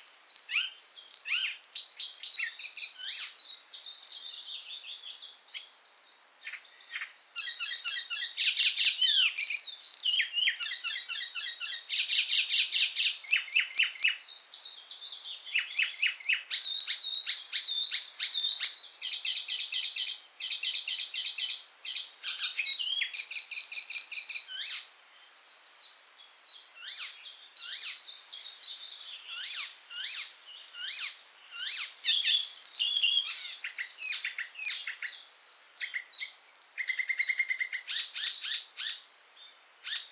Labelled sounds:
Icterine Warbler (Hippolais icterina)